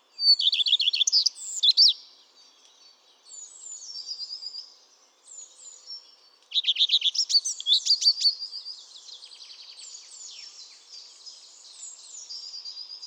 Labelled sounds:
Common Redstart (Phoenicurus phoenicurus)
- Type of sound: song